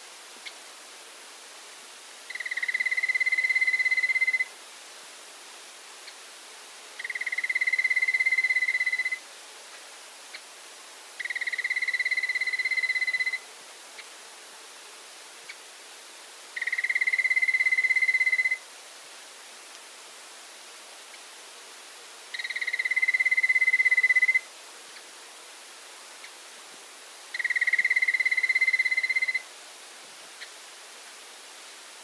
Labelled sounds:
Trilling Gnatwren (Ramphocaenus melanurus)